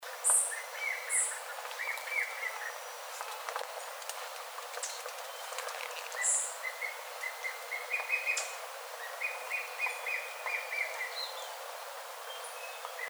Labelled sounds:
Ornate Hawk-Eagle (Spizaetus ornatus)
- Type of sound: call
- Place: Campo Verde, Tumbes, Peru
- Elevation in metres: 500
- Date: 2009-06-17 12:30
- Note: Apparent flight display in vicinity of S. tyrannus over semi-humid forest. Same bird as in XC97026